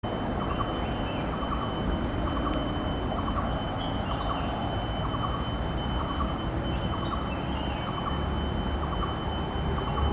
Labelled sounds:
Indochinese Barbet (Psilopogon annamensis)
- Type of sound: song
- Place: Da Lat area, Lam Dong Province, Vietnam
- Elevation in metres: 1500
- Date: 2015-12-23 08:00